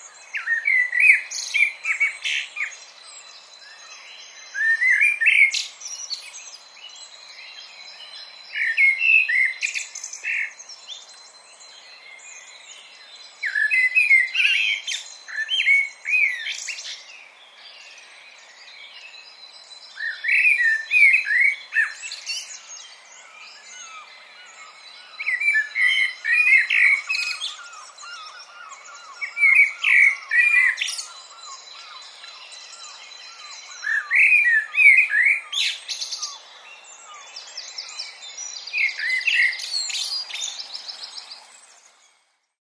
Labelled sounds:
Common Blackbird (Turdus merula)
- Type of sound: song